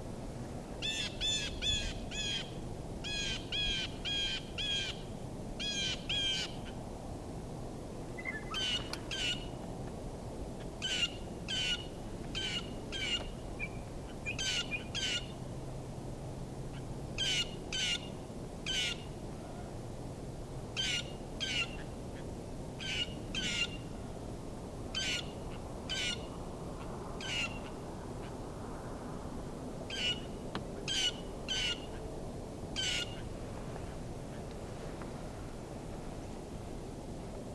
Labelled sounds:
Blue Jay (Cyanocitta cristata)
- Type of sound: call